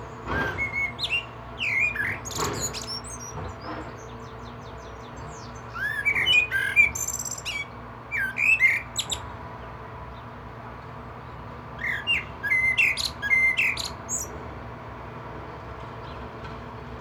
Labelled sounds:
Common Blackbird (Turdus merula)
- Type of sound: song